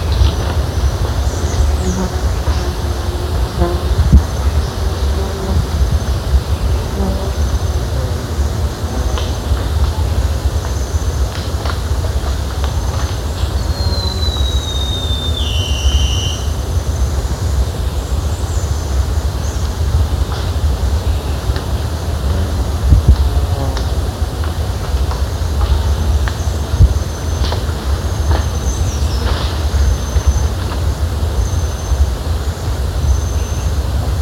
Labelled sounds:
Sharpbill (Oxyruncus cristatus)
- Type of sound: song